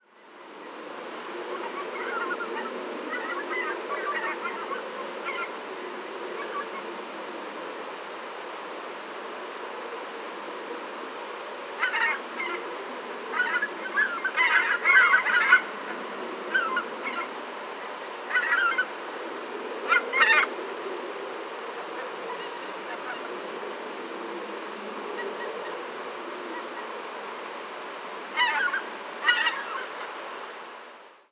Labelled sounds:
Greater White-fronted Goose (Anser albifrons)
- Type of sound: nocturnal flight call
- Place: Nävekvarn, Nyköping Municipality, Södermanlands län, Sweden
- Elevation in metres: 40
- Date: 2024-03-13 22:53